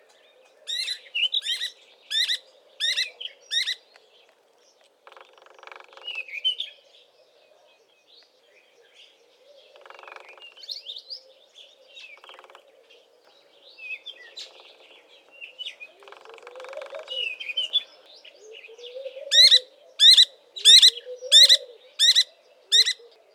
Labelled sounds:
Olive Woodpecker (Dendropicos griseocephalus)
- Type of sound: call, drumming
- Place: 12 Willeton Road (near Makhanda), Western District, Eastern Cape, South Africa
- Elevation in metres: 600
- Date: 2021-09-29 07:00